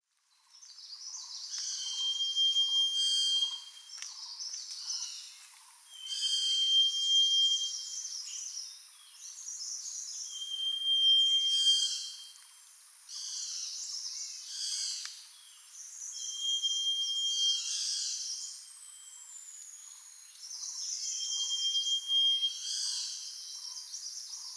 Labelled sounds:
Green Cochoa (Cochoa viridis)
- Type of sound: song
- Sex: female
- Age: adult
- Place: Doi Suthep-Pui NP, Thailand
- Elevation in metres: 1600
- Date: 2022-04-09 10:30